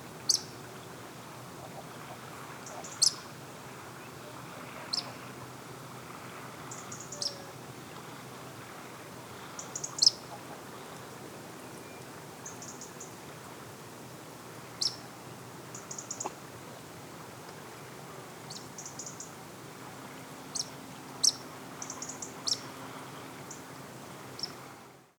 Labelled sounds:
Pied Kingfisher (Ceryle rudis)
- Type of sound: call